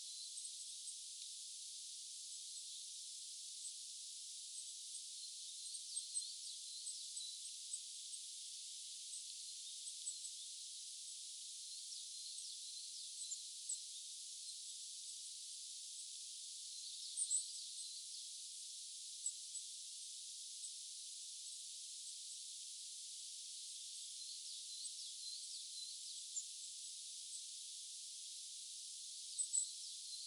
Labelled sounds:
Goldcrest (Regulus regulus)
- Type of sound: call